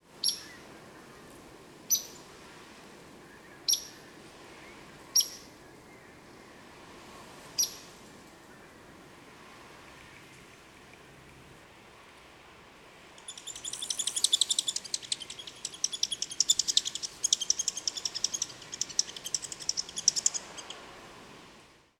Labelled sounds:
Hairy Woodpecker (Leuconotopicus villosus)
- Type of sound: alarm call, song
- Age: adult
- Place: Toronto, Toronto Division, Ontario, Canada
- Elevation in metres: 80
- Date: 2019-04-01 03:00
- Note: Homemade parabolic using EM172s. Near water, encounter with two birds